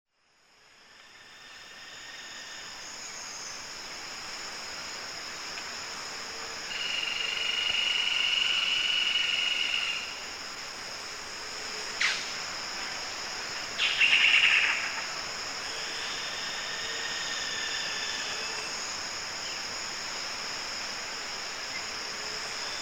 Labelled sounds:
Golden-olive Woodpecker (Colaptes rubiginosus)
- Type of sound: trill
- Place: Plan de Amayo, El Salvador
- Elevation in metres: 300
- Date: 2007-10-15
- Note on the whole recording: pair of birds calling back and forth to each other